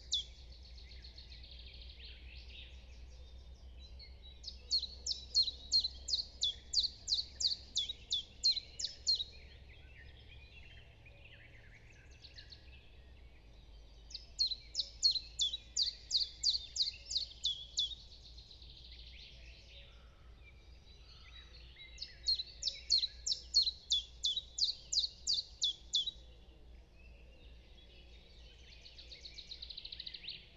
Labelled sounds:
Common Chiffchaff (Phylloscopus collybita)
- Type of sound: song